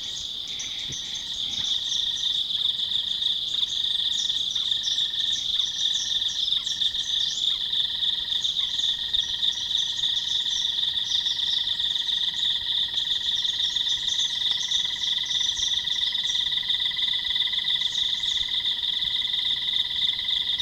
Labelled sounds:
Tatama Tapaculo (Scytalopus alvarezlopezi)
- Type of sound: song
- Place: Risaralda, Alto de Pisones, Colombia
- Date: 1993-04-14